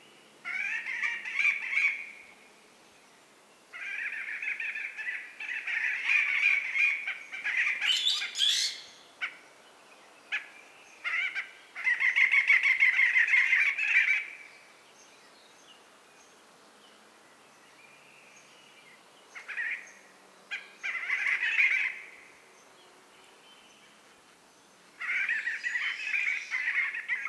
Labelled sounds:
Reunion Bulbul (Hypsipetes borbonicus)